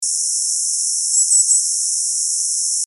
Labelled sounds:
Goldcrest (Regulus regulus)
- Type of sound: flight call
- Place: Lommel, Limburg, Vlaanderen, Belgium
- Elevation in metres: 50
- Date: 2018-10-28 02:57